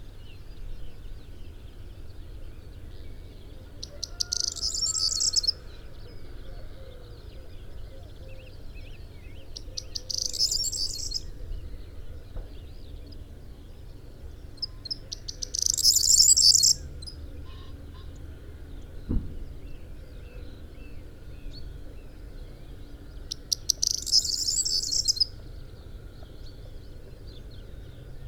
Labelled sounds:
Corn Bunting (Emberiza calandra)
- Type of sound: song